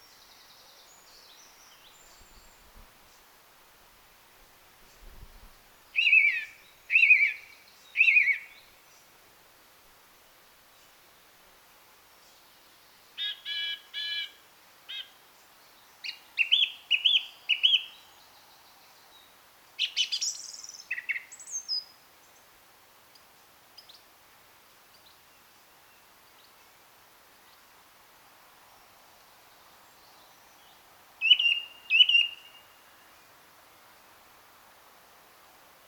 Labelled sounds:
Song Thrush (Turdus philomelos)
- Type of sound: song